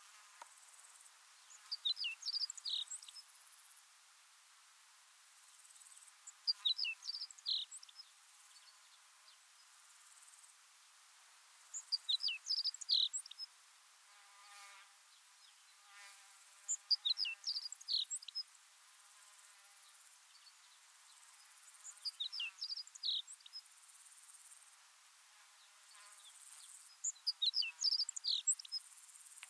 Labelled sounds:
Meadow Bunting (Emberiza cioides)
- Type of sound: song